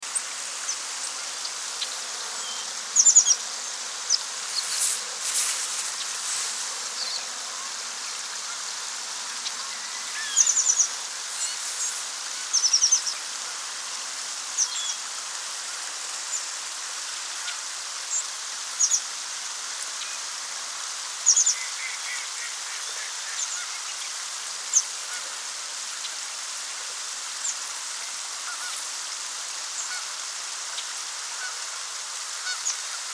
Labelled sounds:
Buff-bellied Pipit (Anthus rubescens)
- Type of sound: call
- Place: Minnesota Valley NWR, Bass Ponds, Hennepin, Minnesota, United States
- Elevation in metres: 220
- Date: 2012-10-13 08:12
- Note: Calls from several migrating individuals foraging and chasing eachother around mudflats at the edge of typha marsh. Some noise in the background from water flowing over a beaver dam. Filtered low frequencies for wind and water noise